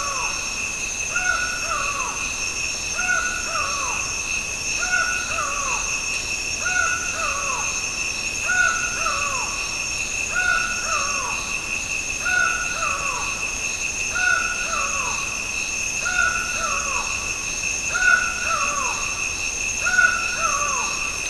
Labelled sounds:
Laughing Falcon (Herpetotheres cachinnans)
- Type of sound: song